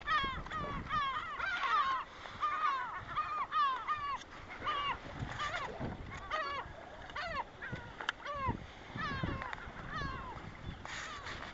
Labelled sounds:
Caspian Gull (Larus cachinnans)
- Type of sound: alarm call, call, flight call
- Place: Russian Federation Yurinskiy rayon, Mari El Republic, Russian Federation
- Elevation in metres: 60
- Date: 2013-06-16 09:00